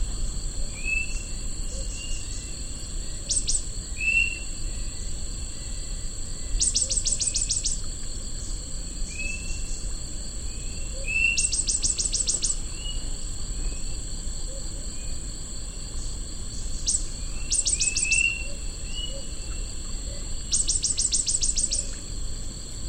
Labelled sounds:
Black-chested Sparrow (Peucaea humeralis)
- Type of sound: song